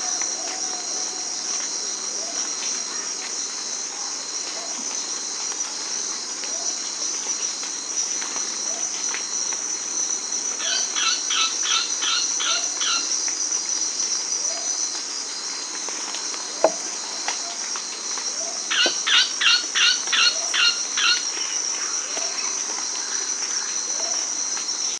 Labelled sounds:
Sulphur-bellied Tyrant-Manakin (Neopelma sulphureiventer)
- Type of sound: call